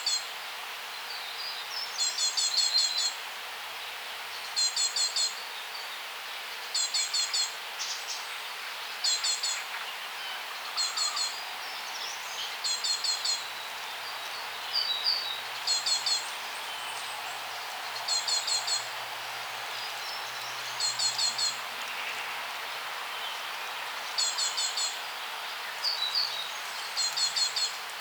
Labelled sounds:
Great Tit (Parus major)